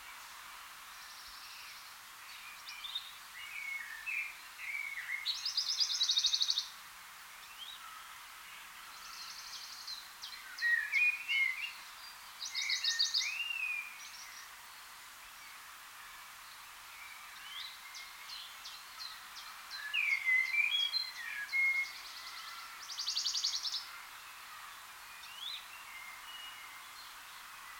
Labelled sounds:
Western Bonelli's Warbler (Phylloscopus bonelli)
- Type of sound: song